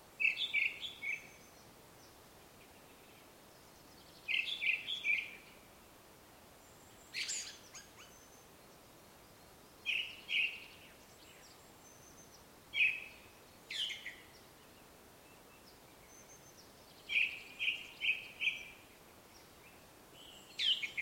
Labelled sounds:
Ring Ouzel (Turdus torquatus)
- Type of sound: song